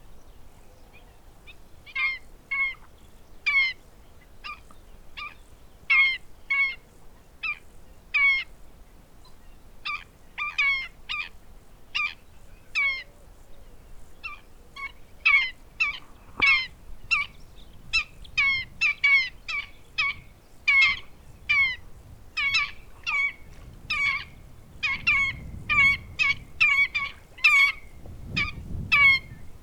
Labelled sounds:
Black-winged Stilt (Himantopus himantopus)
- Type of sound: alarm call
- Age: adult
- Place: Arrondissement des Sables-d'Olonne (near L'Aiguillon-la-Presqu'ile), Vendée, Pays de la Loire, France
- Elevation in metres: 0
- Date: 2022-06-10 12:30
- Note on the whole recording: Calls from stilts nesting close to gulls